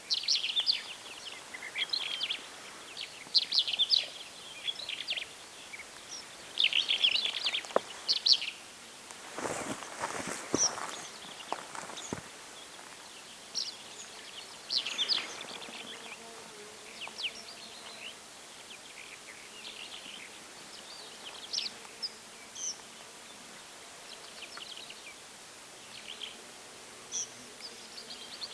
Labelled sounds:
Pied Wheatear (Oenanthe pleschanka)
- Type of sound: call